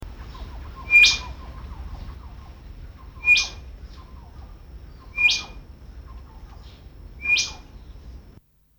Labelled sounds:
Bismarck Whistler (Pachycephala citreogaster)
- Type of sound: song
- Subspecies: goodsoni
- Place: Manus Island, Papua New Guinea
- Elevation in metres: 70